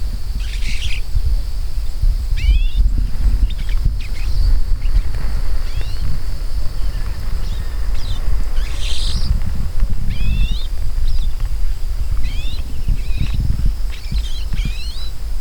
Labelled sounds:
Pine Siskin (Spinus pinus)
- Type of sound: flight call